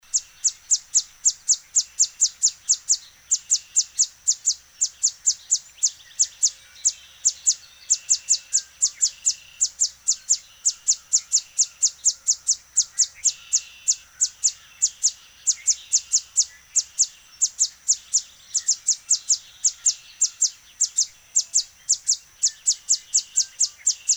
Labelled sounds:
American Yellow Warbler (Setophaga aestiva)
- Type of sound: begging call
- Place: Whitemarsh (near Fort Washington), Montgomery County, Pennsylvania, United States
- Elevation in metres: 50
- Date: 2018-07-04 08:00